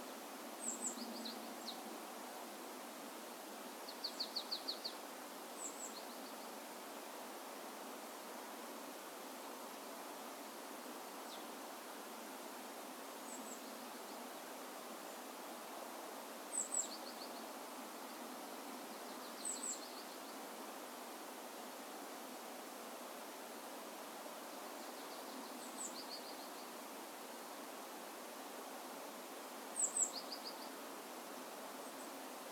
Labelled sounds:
Marsh Tit (Poecile palustris)